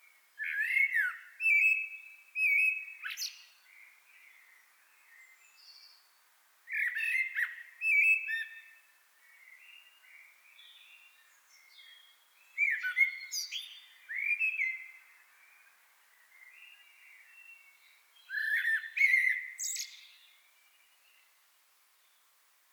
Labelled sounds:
Common Blackbird (Turdus merula)
- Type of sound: dawn song